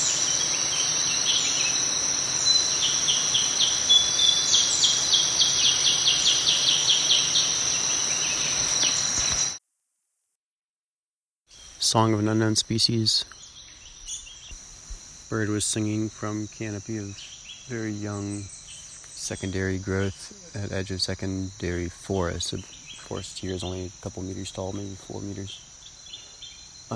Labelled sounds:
Black-headed Bulbul (Brachypodius melanocephalos)
- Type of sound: song